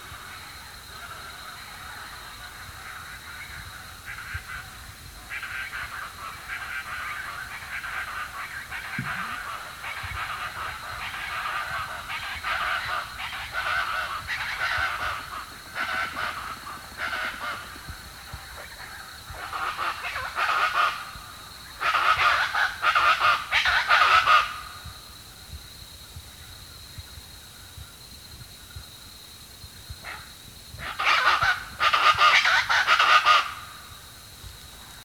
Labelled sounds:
Chaco Chachalaca (Ortalis canicollis)
- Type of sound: song